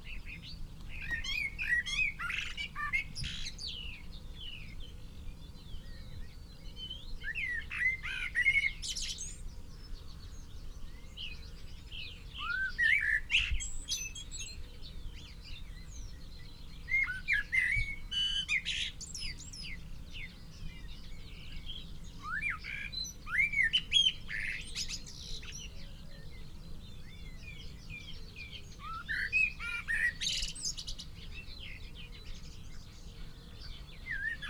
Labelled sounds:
Common Blackbird (Turdus merula)